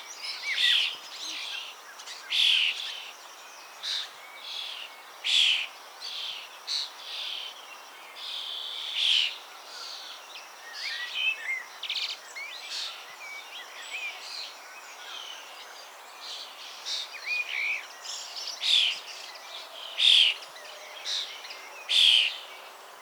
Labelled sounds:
Spotless Starling (Sturnus unicolor)
- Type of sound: call